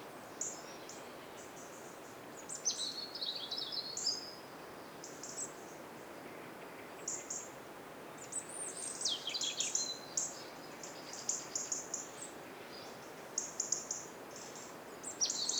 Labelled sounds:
European Robin (Erithacus rubecula)
- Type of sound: song